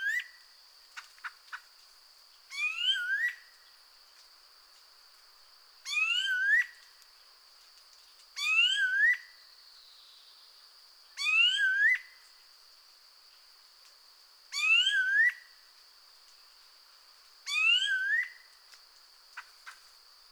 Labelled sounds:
Clay-colored Thrush (Turdus grayi)
- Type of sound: song